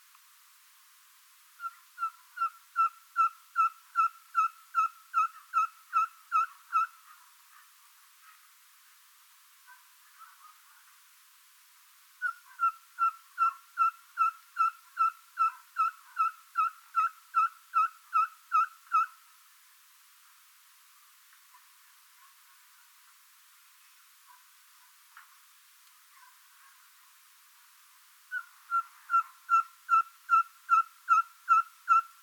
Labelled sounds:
Ferruginous Pygmy Owl (Glaucidium brasilianum)
- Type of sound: song
- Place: José de la Quintana, Santa María, Córdoba, Argentina
- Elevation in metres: 500
- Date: 2023-07-28 21:00